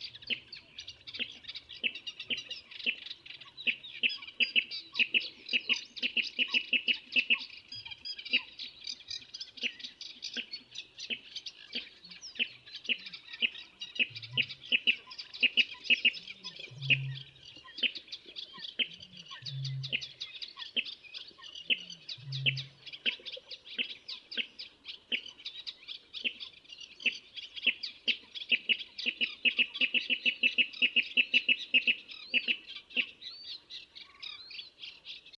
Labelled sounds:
Water Rail (Rallus aquaticus)